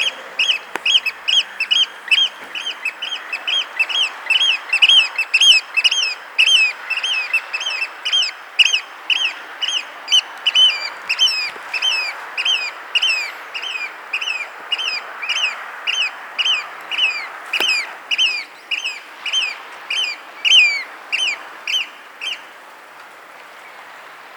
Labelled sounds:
Eurasian Oystercatcher (Haematopus ostralegus)
- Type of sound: call